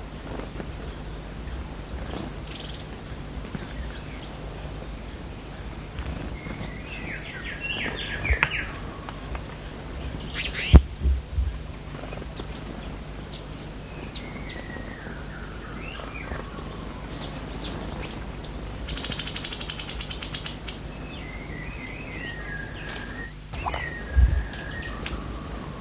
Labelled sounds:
Luzon Striped Babbler (Zosterornis striatus)
- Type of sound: call